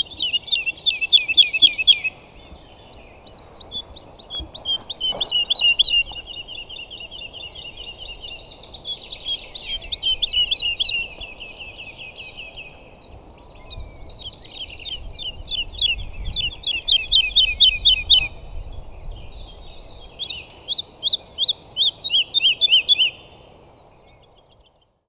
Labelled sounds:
Woodlark (Lullula arborea)
- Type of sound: song